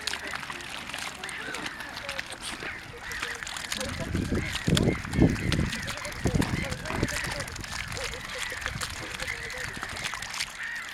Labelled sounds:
Mute Swan (Cygnus olor)
- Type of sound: call